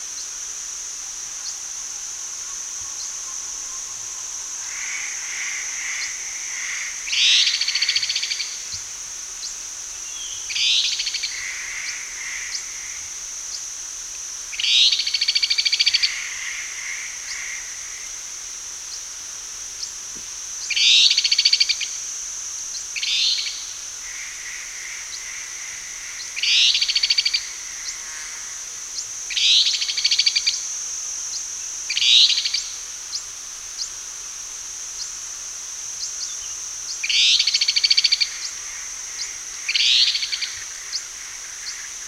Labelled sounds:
Black-faced Laughingthrush (Trochalopteron affine)
- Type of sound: call